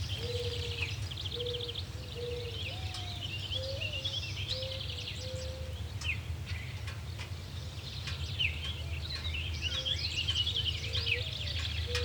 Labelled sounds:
Baltimore Oriole (Icterus galbula)
- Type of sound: song